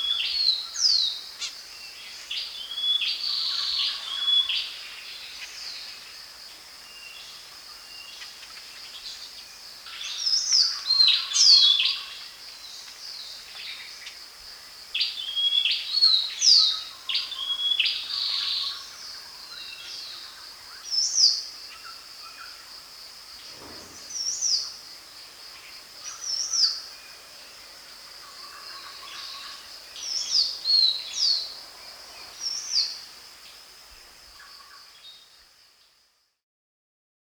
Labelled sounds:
White-bellied Erpornis (Erpornis zantholeuca)
- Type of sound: song
- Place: Mostyn Estate, Sabah, Borneo, Malaysia
- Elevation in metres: 100